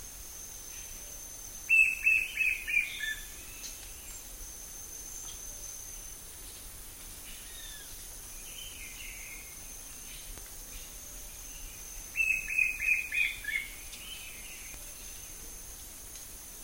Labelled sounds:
Cream-colored Woodpecker (Celeus flavus)
- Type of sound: song
- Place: Boa Vista, Boa Vista, Roraima, Brazil
- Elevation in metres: 80
- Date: 2018-03-04 09:00